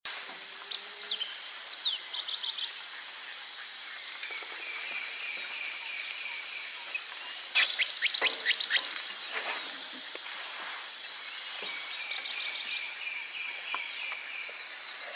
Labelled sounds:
Grey Elaenia (Myiopagis caniceps)
- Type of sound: song
- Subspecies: cinerea
- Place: Sacha Lodge, Sucumbios, Ecuador
- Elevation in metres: 240
- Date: 2015-02-15 10:00
- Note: Response to playback by a green-backed male (same as in XC214498) perched about 25m up off ground in canopy of a tree in tall transitional humid forest around canopy walkway tower. Some playback edited out between the vocalization bouts. The second bout was of a vocalization I have not heard given by this species before